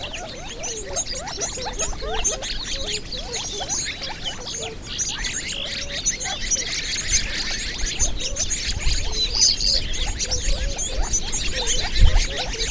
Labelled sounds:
Gambel's Quail (Callipepla gambelii)
- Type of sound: call